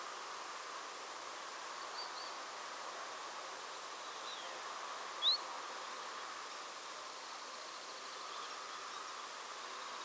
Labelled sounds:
Common Chiffchaff (Phylloscopus collybita)
- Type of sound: nocturnal flight call
- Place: Premià de Mar, Spain
- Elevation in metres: 0
- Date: 2022-09-01 01:30